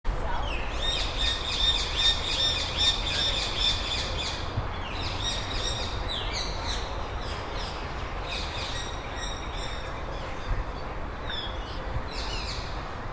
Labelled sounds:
Rose-ringed Parakeet (Psittacula krameri)
- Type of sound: call
- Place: parque de maría luisa, sevilla, andalucía, Spain
- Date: 2015-01-08